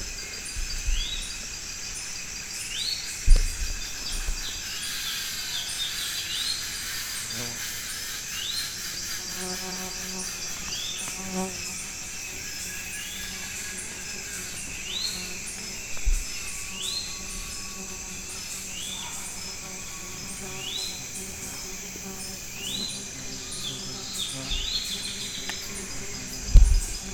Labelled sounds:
Zimmer's Flatbill (Tolmomyias assimilis)
- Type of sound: song